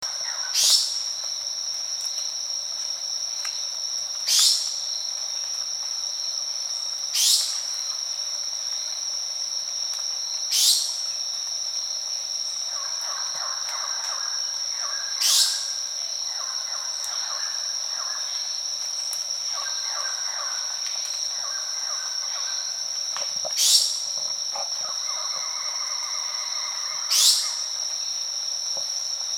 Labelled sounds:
Black-cheeked Gnateater (Conopophaga melanops)
- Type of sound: call
- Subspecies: nigrifrons
- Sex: male
- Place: Porto Seguro, Bahia, Brazil
- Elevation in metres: 80
- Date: 2017-09-21 07:00
- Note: FCF2305 - Fonoteca Casa da Floresta